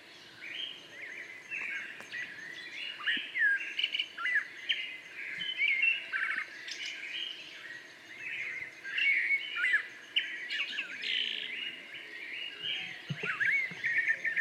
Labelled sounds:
Rufous-backed Thrush (Turdus rufopalliatus)
- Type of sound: song